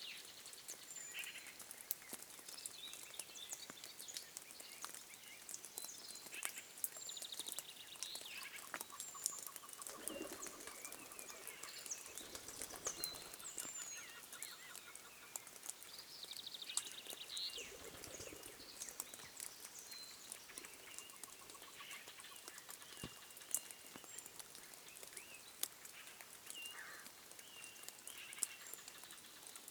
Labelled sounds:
White-winged Grosbeak (Mycerobas carnipes)
- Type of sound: call